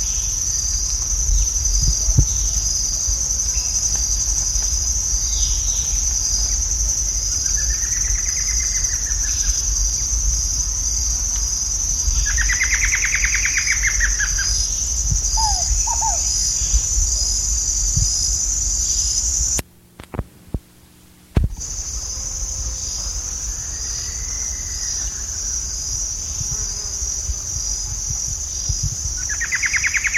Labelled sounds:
Large-billed Antwren (Herpsilochmus longirostris)
- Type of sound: song